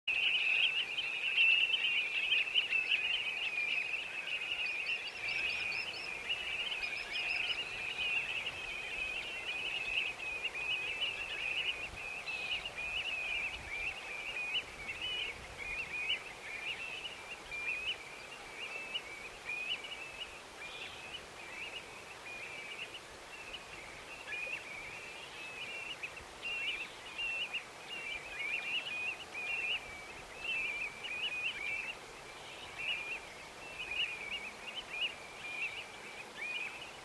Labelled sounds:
Common Ringed Plover (Charadrius hiaticula)
- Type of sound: call, flight call, song
- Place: brazo del este, sevilla, andalucía, Spain
- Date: 2015-11-02
- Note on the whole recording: Parte 4 de 4. El grueso de los individuos eran de esta especie, además de algunos Calidris Alpina y Calidris Minuta. El lugar donde se ha hecho la grabación es una tabla de arroz ya cosechada que aún no se había fangueado ni estaba inundada, siendo una gran extensión de barro. Durante todo el día hay una cierta cantidad de aves limícolas, pero al anochecer su número se incrementa sensiblemente. Cerca hay un canal de riego para los arrozales jalonado de acacias